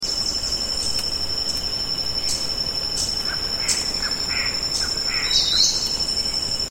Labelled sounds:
Grey-breasted Sabrewing (Campylopterus largipennis)
- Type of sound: call
- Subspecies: obscurus
- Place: Paragominas, PA, Brazil, Bacia 423
- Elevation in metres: 423
- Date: 2010-10-23 05:59